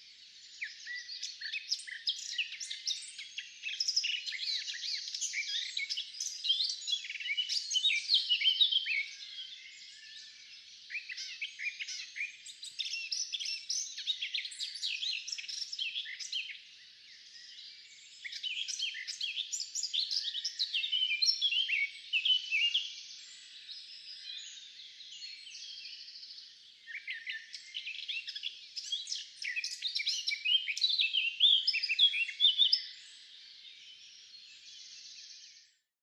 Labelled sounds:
Eurasian Blackcap (Sylvia atricapilla)
- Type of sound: song